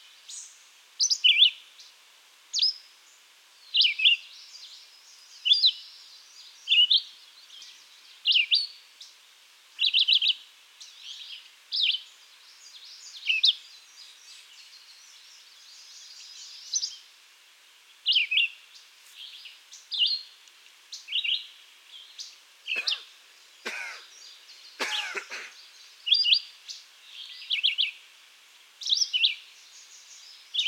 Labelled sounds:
Red-eyed Vireo (Vireo olivaceus)
- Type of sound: song